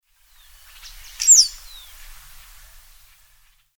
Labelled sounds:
Screaming Cowbird (Molothrus rufoaxillaris)
- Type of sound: song
- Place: La Rinconada, Saladillo, Buenos Aires, Argentina
- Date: 2004-06-20